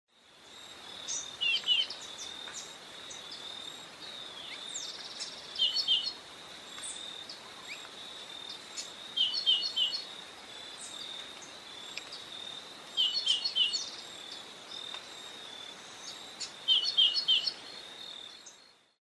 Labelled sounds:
Orange-bellied Euphonia (Euphonia xanthogaster)
- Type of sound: call
- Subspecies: quitensis
- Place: Carretera El Cisne - Ambocas, Loja, Ecuador
- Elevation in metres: 1600
- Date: 2010-12-26 08:00